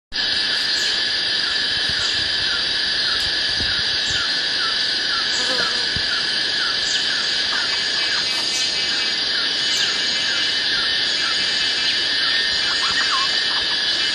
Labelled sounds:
Red-headed Trogon (Harpactes erythrocephalus)
- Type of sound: song
- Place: Jianfengling Nature Reserve, Hainan Island, China
- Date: 2013-06-06